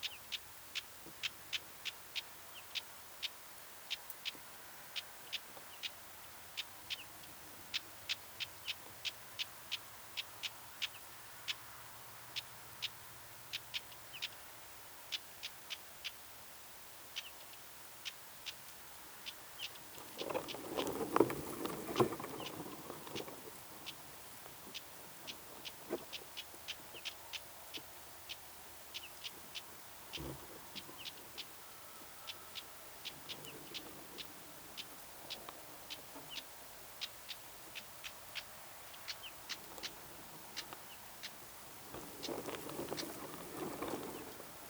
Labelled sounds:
Booted Warbler (Iduna caligata)